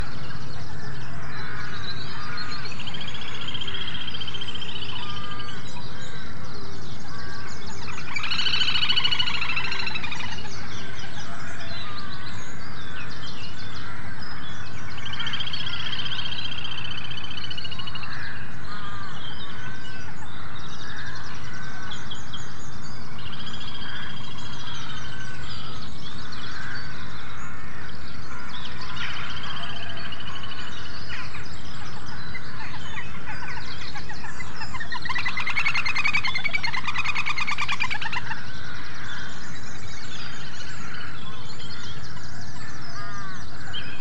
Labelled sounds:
Little Grebe (Tachybaptus ruficollis)
- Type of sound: call, song
- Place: Ireland (near Cobh), Cork, County Cork, Ireland
- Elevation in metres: 30
- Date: 2021-03-13 9:00